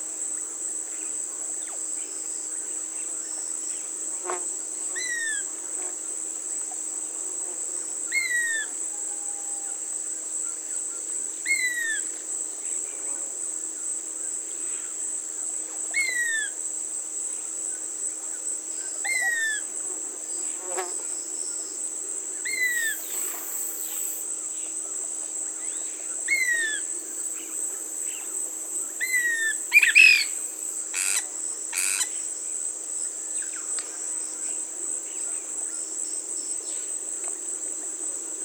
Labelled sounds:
Swainson's Flycatcher (Myiarchus swainsoni)
- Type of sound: crepuscular song